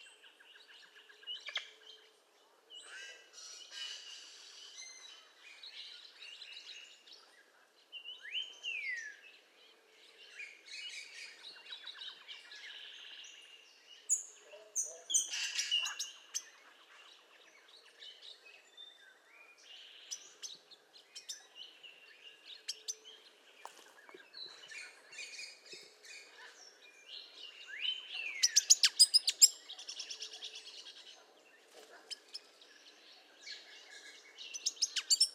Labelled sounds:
Cinnamon-bellied Saltator (Saltator grandis)